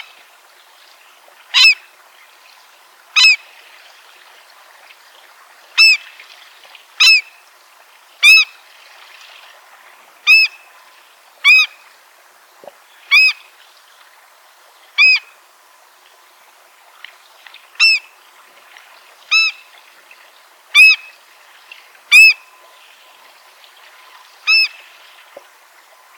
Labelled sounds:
Black-winged Stilt (Himantopus himantopus)
- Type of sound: alarm call